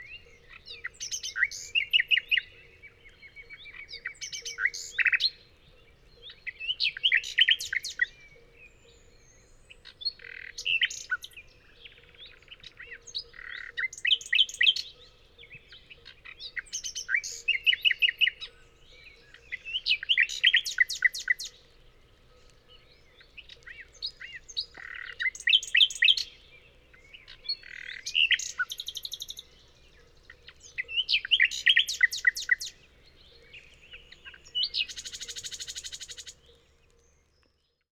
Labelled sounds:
Common Nightingale (Luscinia megarhynchos)
- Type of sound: song